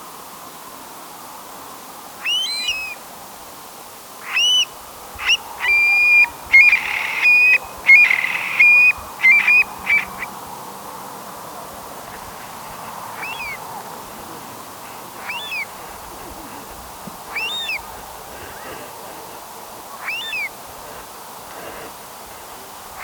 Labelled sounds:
Eurasian Stone-curlew (Burhinus oedicnemus)
- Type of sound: call
- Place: Har Hanegev Hatzfoni, Be'er Sheva, South District, Israel
- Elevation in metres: 460
- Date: 2016-04-16 22:27